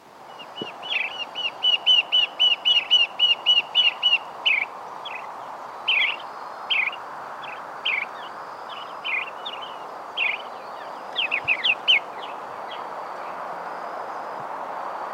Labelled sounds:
Cream-browed White-eye (Heleia superciliaris)
- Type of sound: song
- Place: Kelimutu, Kabupaten Ende, Nusa Tenggara Timur, Indonesia
- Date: 1998-08-25